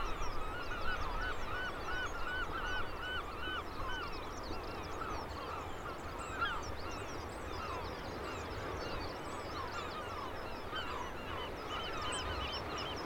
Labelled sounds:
European Herring Gull (Larus argentatus)